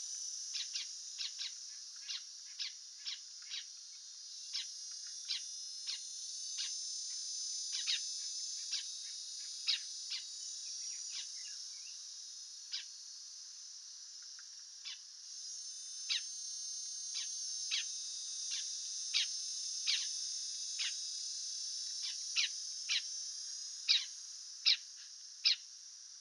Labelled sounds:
White-throated Towhee (Melozone albicollis)
- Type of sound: call
- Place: Ahijadero, Tepelmeme Villa de Morelos Municipality, Oaxaca, Mexico
- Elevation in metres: 2100
- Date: 2021-10-24 11:00